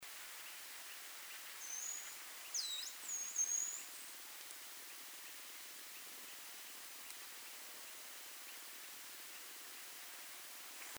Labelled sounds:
Spot-crowned Woodcreeper (Lepidocolaptes affinis)
- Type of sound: song
- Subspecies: affinis
- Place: Cerro San Felipe, Oaxaca, Mexico
- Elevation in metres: 2900
- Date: 2015-01-29 17:30
- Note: Song in response to playback (of XC97459) from a bird perched about 10m up in pine-doug fir-oak forest